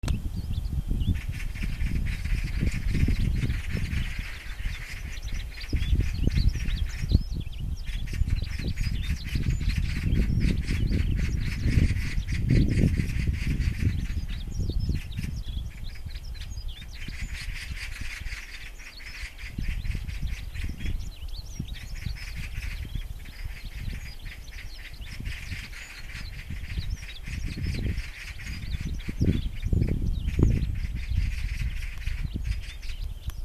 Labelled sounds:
Yellow-throated Bunting (Emberiza elegans)
- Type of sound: song
- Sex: male
- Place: Olympic Park, Beijing, China
- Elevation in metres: 40
- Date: 2016-03-07 09:00
- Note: Perched ~4 m off the ground in open deciduous woodland. Bird has attractive breeding plumage